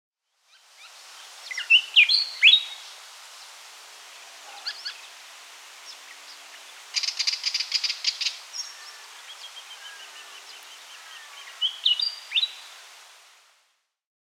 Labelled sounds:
Willie Wagtail (Rhipidura leucophrys)
- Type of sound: song
- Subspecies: leucophrys
- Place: Longreach, Queensland, Australia
- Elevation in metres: 190
- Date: 2013-04-10 08:30